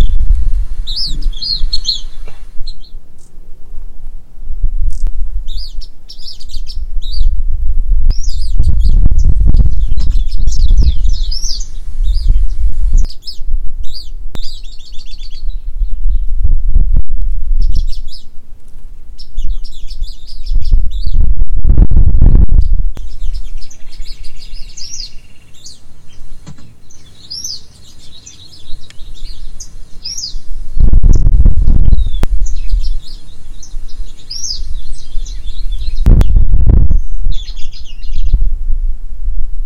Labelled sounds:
Southern Scrub Flycatcher (Sublegatus modestus)